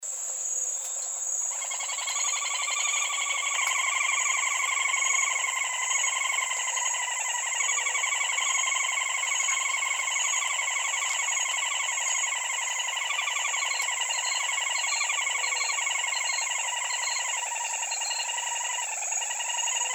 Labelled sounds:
Black-banded Crake (Laterallus fasciatus)
- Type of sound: song
- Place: Providencia Trail, Parque Nacional Yasuni, Orellana, Ecuador
- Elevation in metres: 250
- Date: 2009-02-25 08:35
- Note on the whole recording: Response to playback from a bird on ground amid Heliconia along edge of whitewater creek